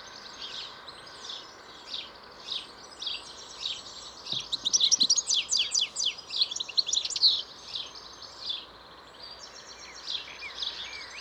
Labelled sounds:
European Goldfinch (Carduelis carduelis)